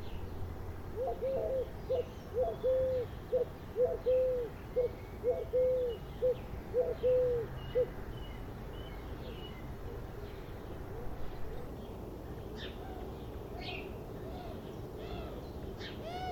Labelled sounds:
Eurasian Collared Dove (Streptopelia decaocto)